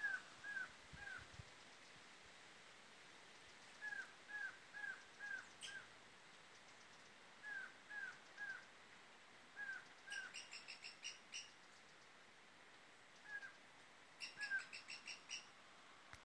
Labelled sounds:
Black-crowned Antshrike (Thamnophilus atrinucha)
- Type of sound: song